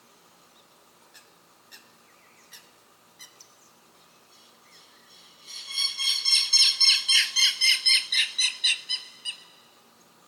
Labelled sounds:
Southern Lapwing (Vanellus chilensis)
- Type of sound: song
- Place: Palavecino Municipality (La Mora - Cabudare), Palavecino, Lara, Venezuela
- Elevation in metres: 480
- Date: 2024-01-24 14:30
- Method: in the hand